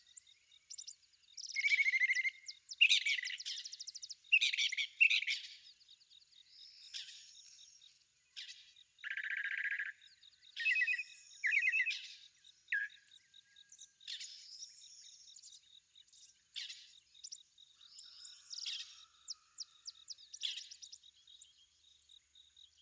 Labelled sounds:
Northern Mockingbird (Mimus polyglottos)
- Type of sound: song